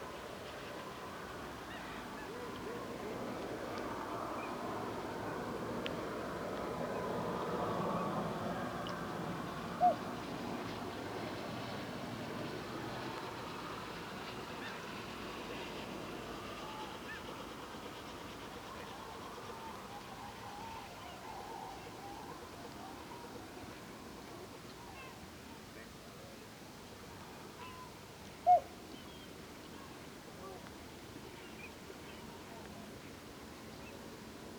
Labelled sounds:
Tundra Swan (Cygnus columbianus)
- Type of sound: nocturnal flight call